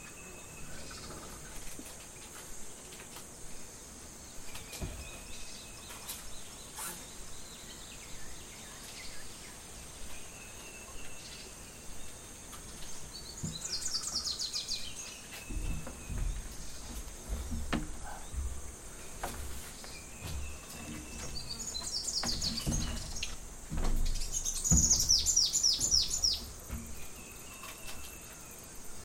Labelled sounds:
Olive-bellied Sunbird (Cinnyris chloropygius)